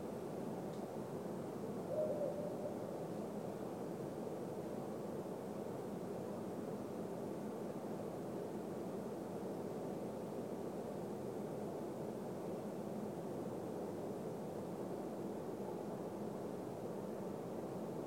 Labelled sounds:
Himalayan Owl (Strix nivicolum)
- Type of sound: song